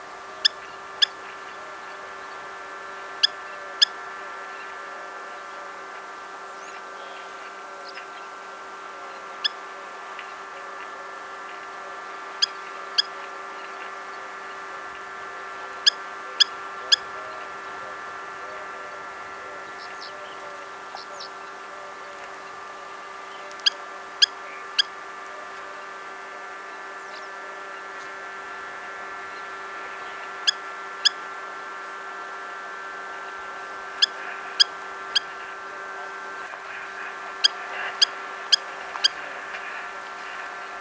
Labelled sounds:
Spur-winged Lapwing (Vanellus spinosus)
- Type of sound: call